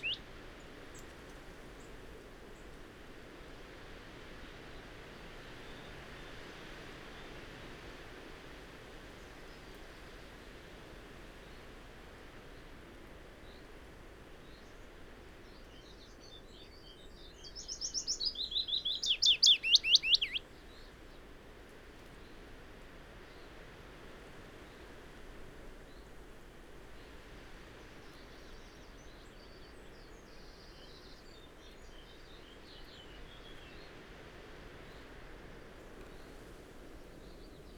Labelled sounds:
Willow Warbler (Phylloscopus trochilus)
- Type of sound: song